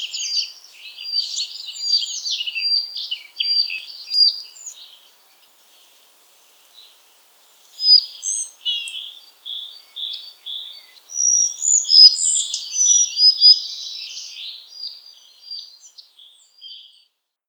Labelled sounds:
Collared Flycatcher (Ficedula albicollis)
- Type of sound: song